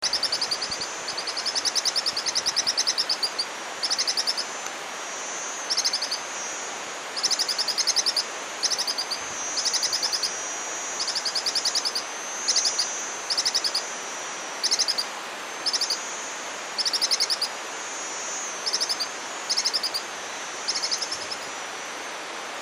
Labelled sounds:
Swallow-winged Puffbird (Chelidoptera tenebrosa)
- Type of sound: song
- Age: adult
- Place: Boa Nova, Bahia, Brazil
- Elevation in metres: 650
- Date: 2014-01-25 15:30